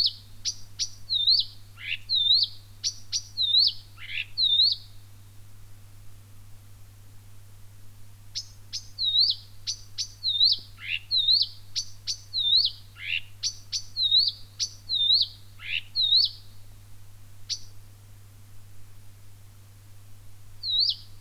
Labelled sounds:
Blyth's Reed Warbler (Acrocephalus dumetorum)
- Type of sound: song